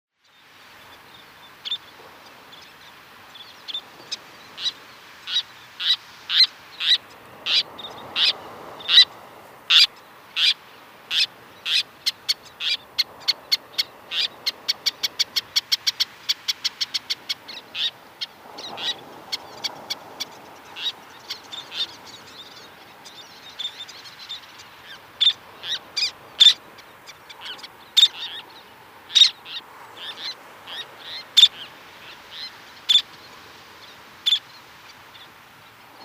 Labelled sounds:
Least Tern (Sternula antillarum)
- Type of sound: alarm call, flight call
- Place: Cape Lookout, Carteret County, North Carolina, United States
- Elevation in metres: 0
- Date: 2015-07-07 10:33
- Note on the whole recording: -flying above my head as I walked the beach near their colony (they seemed to be done nesting) -most of the calling came from one followed by a second individual